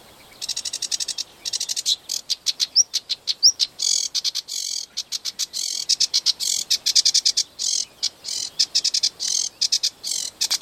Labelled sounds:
Sedge Warbler (Acrocephalus schoenobaenus)
- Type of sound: song